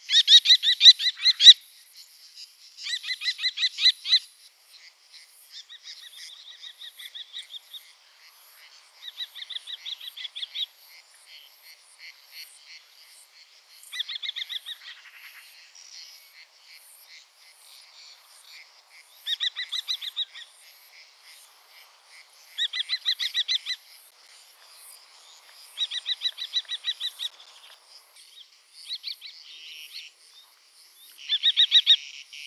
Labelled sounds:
Common Kestrel (Falco tinnunculus)